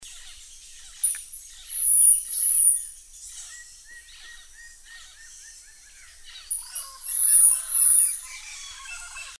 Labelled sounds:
Pectoral Sparrow (Arremon taciturnus)
- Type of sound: song
- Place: Rio Caura south of Maripa, Bolivar, Venezuela
- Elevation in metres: 40
- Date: 2007-01-04 08:00
- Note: Identified by similarity to other cuts of this species